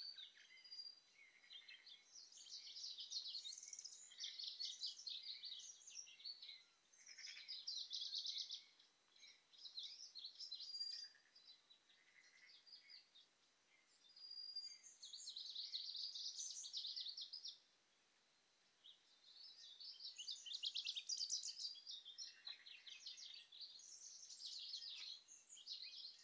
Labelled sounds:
Pallas's Leaf Warbler (Phylloscopus proregulus)
- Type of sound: song